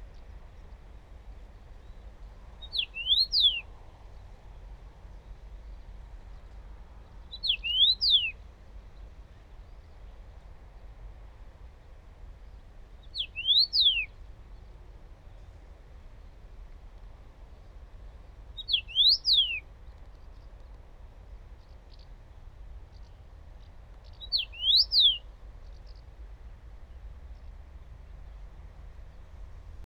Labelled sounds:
Common Rosefinch (Carpodacus erythrinus)
- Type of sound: song